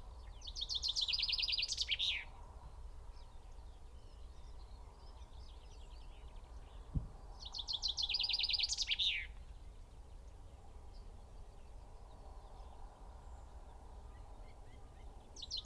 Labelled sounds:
Common Chaffinch (Fringilla coelebs)
- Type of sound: song